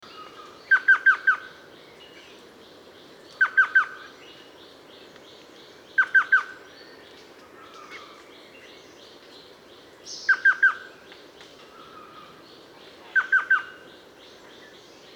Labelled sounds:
Orange-breasted Trogon (Harpactes oreskios)
- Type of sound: song
- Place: Cat Tien National Park, Cochinchina, Vietnam
- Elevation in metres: 70
- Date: 2013-01-03 10:29